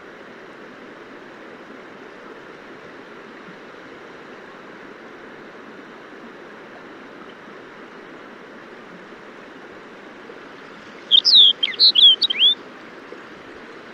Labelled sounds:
Snow Bunting (Plectrophenax nivalis)
- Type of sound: song